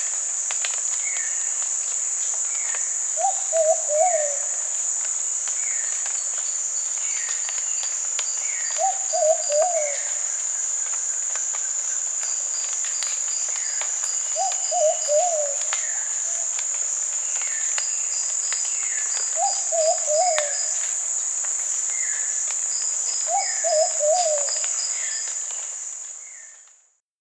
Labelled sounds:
Plumbeous Pigeon (Patagioenas plumbea)
- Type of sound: song